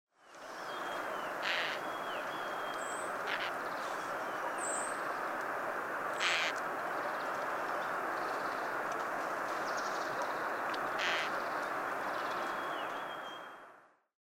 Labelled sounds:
Chestnut-bellied Rock Thrush (Monticola rufiventris)
- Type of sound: call
- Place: Chopta, Kedarnath NP, Uttarakhand, India
- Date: 2019-04-18 14:30
- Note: Soft grating churs of a male